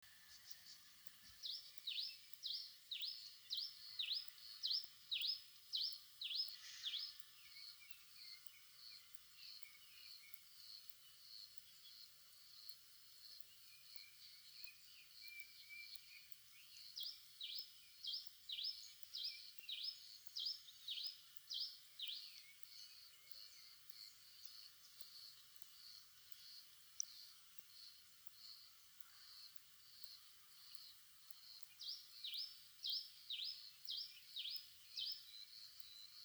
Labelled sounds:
Red Pileated Finch (Coryphospingus cucullatus)
- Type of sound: song
- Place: Campinas, Campinas, State of São Paulo, Brazil
- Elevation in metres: 600
- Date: 2022-11-30 17:30